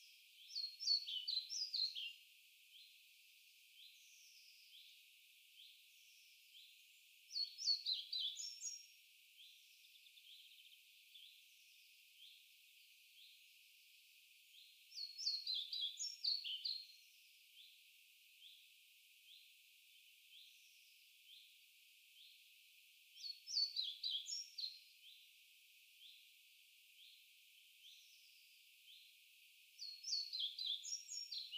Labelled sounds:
European Pied Flycatcher (Ficedula hypoleuca)
- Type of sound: song